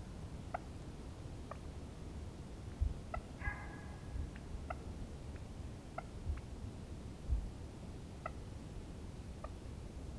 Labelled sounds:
Wild Turkey (Meleagris gallopavo)
- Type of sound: call